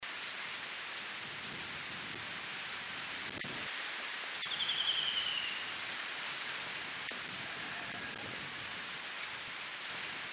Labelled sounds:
White-throated Kingfisher (Halcyon smyrnensis)
- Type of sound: song
- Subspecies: gularis
- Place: New Bataan, Compostela Valley, Davao Region, Philippines
- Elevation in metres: 1200
- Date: 2020-02-12 16:10